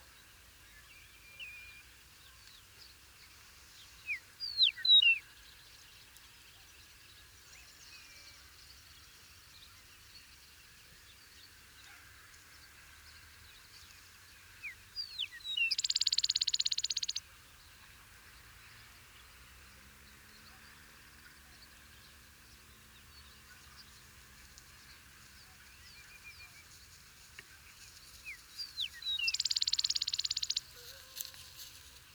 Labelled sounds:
Eastern Meadowlark (Sturnella magna)